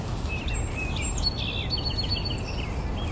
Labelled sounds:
Song Sparrow (Melospiza melodia)
- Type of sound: song
- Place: Sadler's Pond Nature Park (near Essex), Essex County, Ontario, Canada
- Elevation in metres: 200
- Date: 2020-04-19 7:00